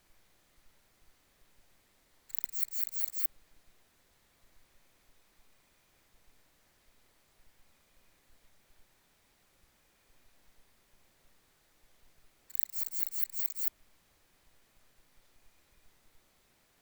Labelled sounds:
Akarnanika Greek Bush-cricket (Parnassiana nigromarginata)
- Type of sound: calling song